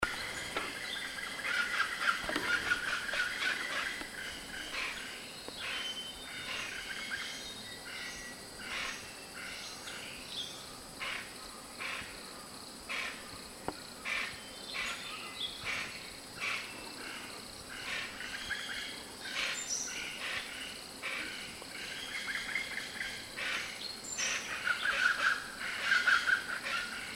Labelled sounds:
Plain Chachalaca (Ortalis vetula)
- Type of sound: call, song
- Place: Reserva de Vida Silvestre El Armado, Olancho, Honduras
- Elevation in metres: 1900
- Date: 2013-05-08 14:00